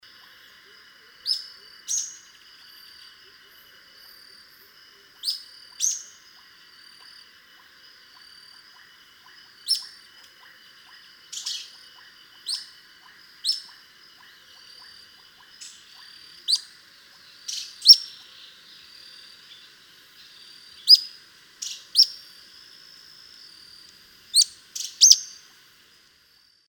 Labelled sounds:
Lesser Woodcreeper (Xiphorhynchus fuscus)
- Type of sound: call
- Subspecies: fuscus
- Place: Parque do Zizo, Sao Paulo state, Brazil
- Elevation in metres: 650
- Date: 2006-11-05 17:36